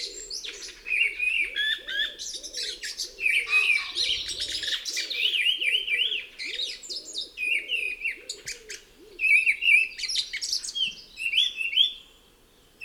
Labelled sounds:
Mistle Thrush (Turdus viscivorus)
- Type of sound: song